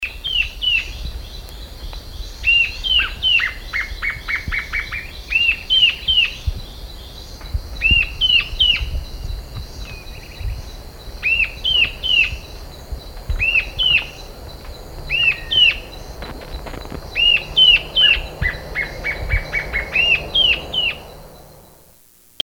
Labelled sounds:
Peruvian Warbling Antbird (Hypocnemis peruviana)
- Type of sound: call
- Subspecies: saturata
- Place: Orellana: 'Maxus' road km 37 (27 km SSE Pompeya), Ecuador
- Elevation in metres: 250
- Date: 1994-10-31